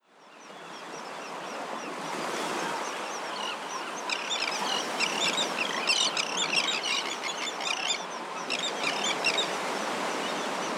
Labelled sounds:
Elegant Tern (Thalasseus elegans)
- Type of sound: call
- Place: Cayucos, San Luis Obispo County, California, United States
- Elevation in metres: 10
- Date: 2017-08-15 18:38
- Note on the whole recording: A few hundred Elegant Terns were flying in to roost and preen on the rocks jutting up out of the sandy shore in a secluded cove. One of the rocks was covered white with droppings, so that, at a distance, only their black crowns stood out. There were adults with shaggy crests and long thin orange bills, and juveniles with yellow bills. I did not see the young being fed, but could hear their “se-se-se-se” calls. The adult were calling “kirr-ick”, and occasionally a grating trill (often slurred down, over or under). Someone reported that there had been thousands of Elegant Terns in this same location about one week ago. Other species present: Heerman’s and Western Gulls. Recorded from a cliff about 20 meter above the beach, and the main roosting rock was about 30 meters away. (Marantz PMD 661, Sennheiser ME66 mic)